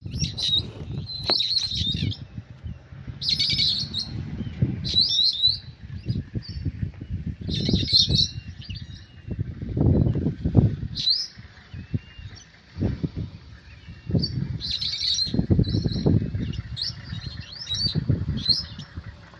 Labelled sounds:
Meyer's Parrot (Poicephalus meyeri)
- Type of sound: call
- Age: adult
- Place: Seronera, Serengeti, Mara Region, Tanzania
- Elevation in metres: 1500
- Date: 2022-12-07 8:47